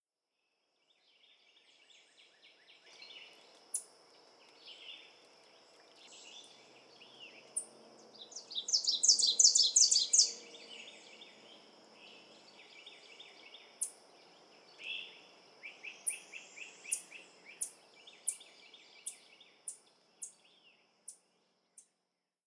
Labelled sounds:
Ovenbird (Seiurus aurocapilla)
- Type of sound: call, song
- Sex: male
- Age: adult
- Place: Skidaway Island, Chatham County, GA USA, United States
- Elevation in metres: 0
- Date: 2020-04-24 07:00
- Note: Soft chip notes followed by song and then soft chips again